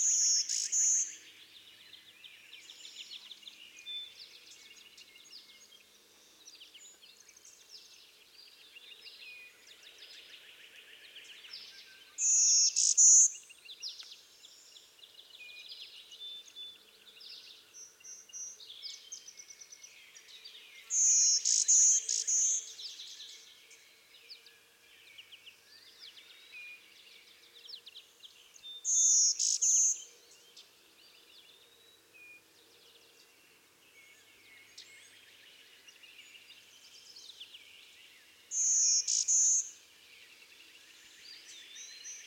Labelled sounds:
Blue-winged Warbler (Vermivora cyanoptera)
- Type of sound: aberrant song